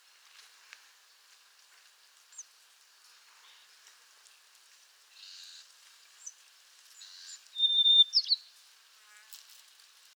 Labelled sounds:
White-crowned Sparrow (Zonotrichia leucophrys)
- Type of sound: song